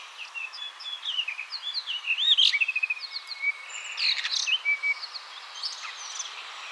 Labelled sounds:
Blue Rock Thrush (Monticola solitarius)
- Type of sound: song
- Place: Arrondissement de Prades (near Vinça), Pyrénées-Orientales, Occitanie, Ravin Vinça, France
- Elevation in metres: 340
- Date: 2021-06-12 11:48